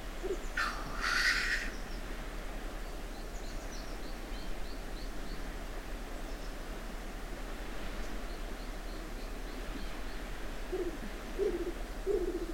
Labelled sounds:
Black Grouse (Lyrurus tetrix)